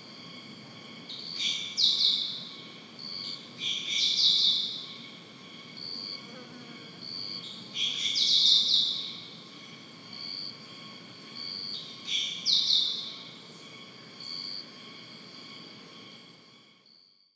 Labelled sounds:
Hair-crested Drongo (Dicrurus hottentottus)
- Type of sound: call